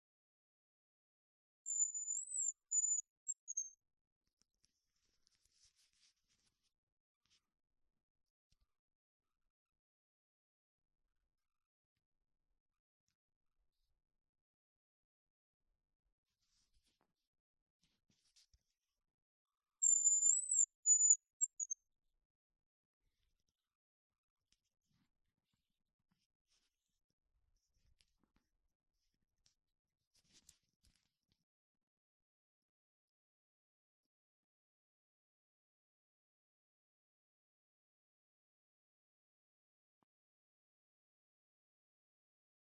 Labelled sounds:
Hazel Grouse (Tetrastes bonasia)
- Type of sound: song
- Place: Gmina Włodawa (near Włodawa), włodawski, lubelskie, Poland
- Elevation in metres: 0
- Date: 2015-10-18 14:00